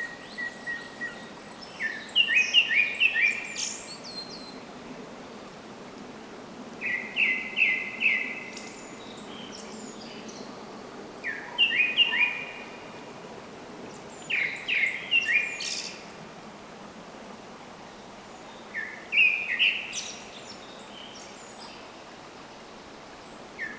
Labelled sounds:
Grey-backed Thrush (Turdus hortulorum)